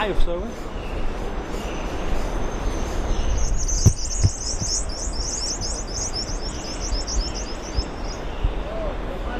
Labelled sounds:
White-collared Swift (Streptoprocne zonaris)
- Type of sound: flightcalls
- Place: Tunnel near Tarapoto, San Martin, Peru
- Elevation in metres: 450
- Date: 2006-09-26 16:00
- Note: A fly-by group